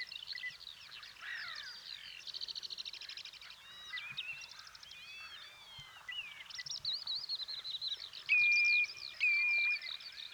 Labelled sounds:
Common Redshank (Tringa totanus)